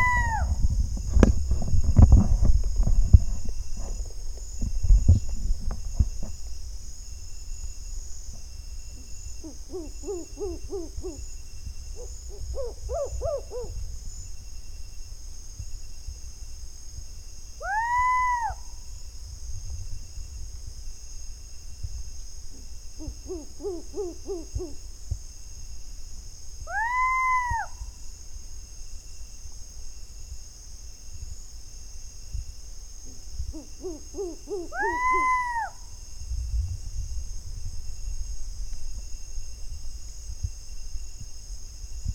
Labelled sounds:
Mottled Owl (Strix virgata)
- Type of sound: song